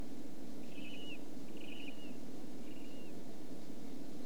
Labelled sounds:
Water Rail (Rallus aquaticus)
- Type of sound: nocturnal flight call
- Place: Beaumont-lès-Valence, Drôme, Auvergne-Rhône-Alpes, France
- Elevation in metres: 150
- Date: 2020-03-19 22:28